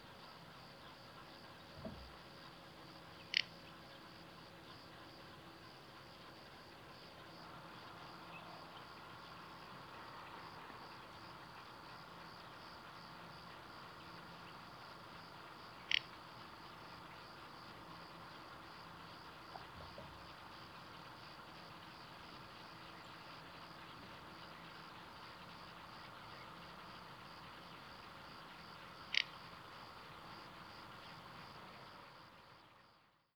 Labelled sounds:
Little Bustard (Tetrax tetrax)
- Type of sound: song